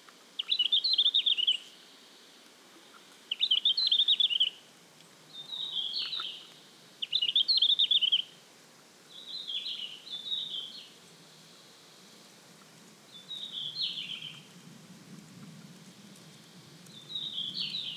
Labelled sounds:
Red-flanked Bluetail (Tarsiger cyanurus)
- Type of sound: song